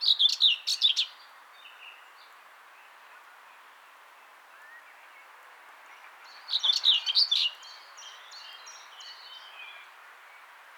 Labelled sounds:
Common Whitethroat (Curruca communis)
- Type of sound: song